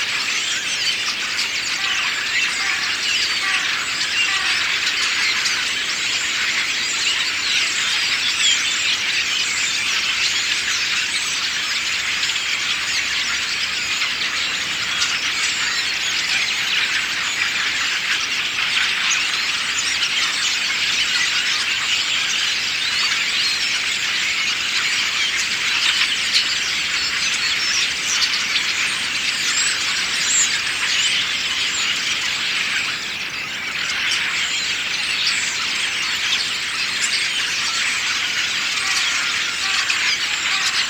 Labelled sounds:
Fieldfare (Turdus pilaris)